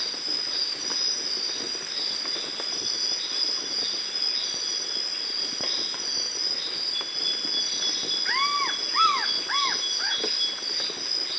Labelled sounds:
Moluccan Owlet-nightjar (Aegotheles crinifrons)
- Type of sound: song